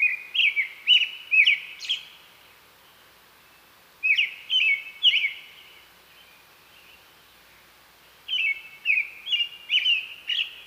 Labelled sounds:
American Robin (Turdus migratorius)
- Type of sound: dawn song